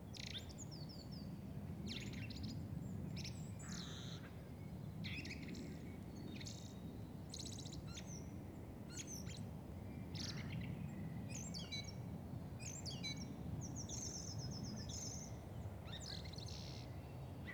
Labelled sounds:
Common Blackbird (Turdus merula)
- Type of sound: song